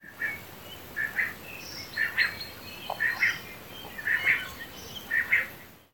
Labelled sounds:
Common Quail (Coturnix coturnix)
- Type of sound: call, song
- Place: Saint-Arailles, Gers, Occitanie, France
- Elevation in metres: 170
- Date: 2021-06-14 09:30
- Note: Somewhere in a field, near a stream